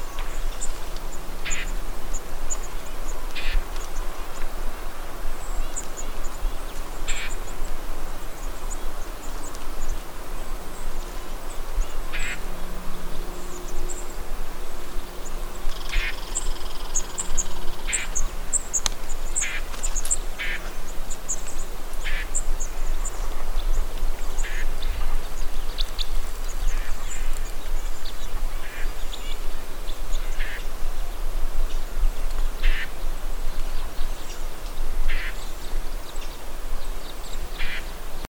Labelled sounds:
Bewick's Wren (Thryomanes bewickii)
- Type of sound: call